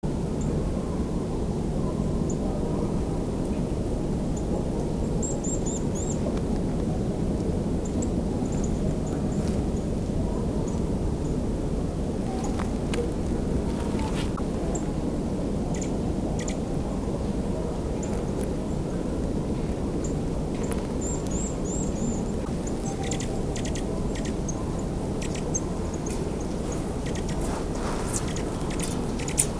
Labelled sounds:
European Crested Tit (Lophophanes cristatus)
- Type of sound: call
- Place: Cheboksary, Zvenigovsky District, Mari El Republic, Russian Federation
- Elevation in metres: 60
- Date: 2014-03-02 10:30